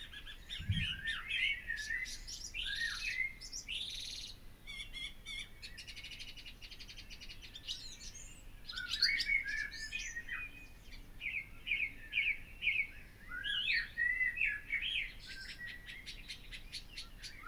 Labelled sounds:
Barn Swallow (Hirundo rustica)
- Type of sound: song